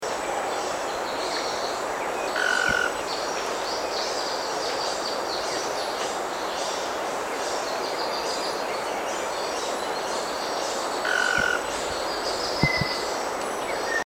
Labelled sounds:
Northern Bentbill (Oncostoma cinereigulare)
- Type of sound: call
- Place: Puntarenas, Costa Rica
- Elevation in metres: 260
- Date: 2019-07-26 06:30